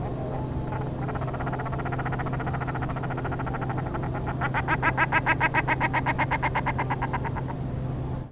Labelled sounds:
Common Shelduck (Tadorna tadorna)
- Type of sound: call
- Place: Bad Dürkheim (near Bockenheim an der Weinstraße), Rheinland-Pfalz, Germany
- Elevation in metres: 130
- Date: 2020-03-08 10:00